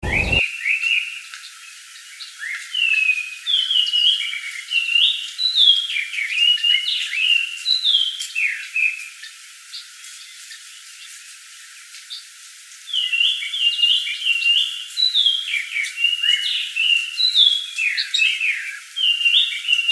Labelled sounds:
Bearded Scrub Robin (Cercotrichas quadrivirgata)
- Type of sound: song
- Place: Hoedspruit, South Africa
- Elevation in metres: 550
- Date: 2020-04-11 06:30